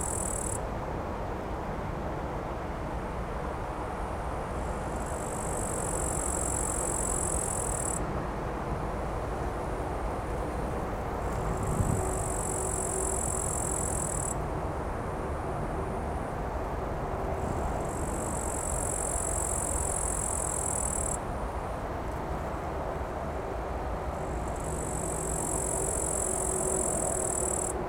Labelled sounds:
Tettigonia caudata
- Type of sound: calling song